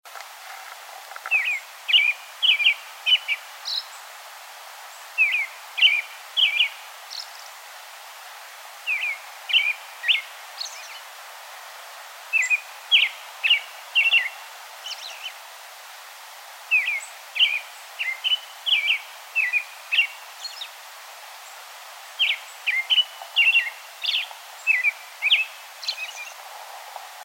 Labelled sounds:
American Robin (Turdus migratorius)
- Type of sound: song
- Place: Bald Mountain Park, South RA, Oakland County, MI, United States
- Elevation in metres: 280
- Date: 2016-03-27 18:50